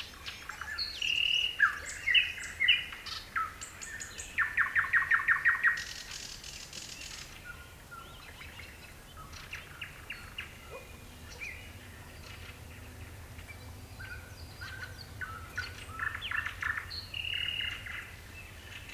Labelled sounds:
Thrush Nightingale (Luscinia luscinia)